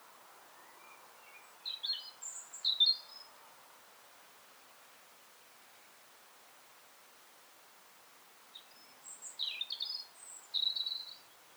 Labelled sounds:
European Robin (Erithacus rubecula)
- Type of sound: song
- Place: Lagorce, Ardèche, Auvergne-Rhône-Alpes, France
- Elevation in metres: 280
- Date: 2019-05-10 13:30
- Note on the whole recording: Bird singing from the brush in a mixed-tree low forest. Distance: <5m Edits: -6dB high-pass filter at 1200Hz Equipment: Sennheiser ME66/K6, Rycote Windjammer, Tascam DR-05